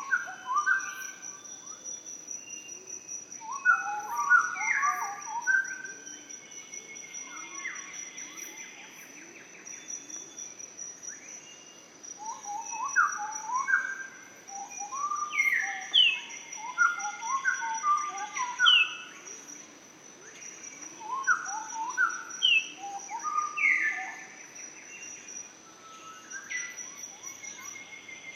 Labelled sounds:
Rusty Pitohui (Pseudorectes ferrugineus)
- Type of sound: song